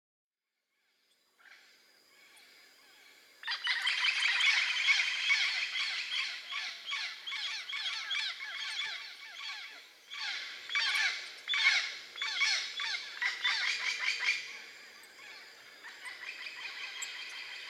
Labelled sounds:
Orange-winged Amazon (Amazona amazonica)